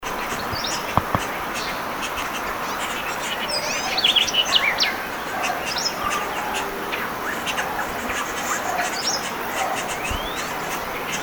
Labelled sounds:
Cabanis's Wren (Cantorchilus modestus)
- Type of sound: song
- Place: Tegucigalpa, Departamento de Francisco Morazán, Honduras
- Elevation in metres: 1000
- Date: 2019-07-24 07:30
- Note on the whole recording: es raro verlo, estaba en la copa de un arbol de aprox. 3 metros. grabado con Olympus LS-P4